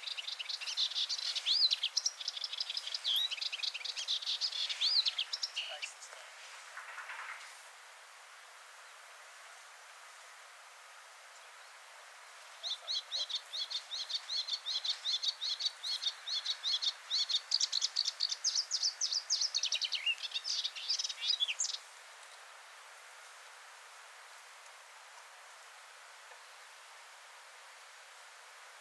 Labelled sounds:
Melodious Warbler (Hippolais polyglotta)
- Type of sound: song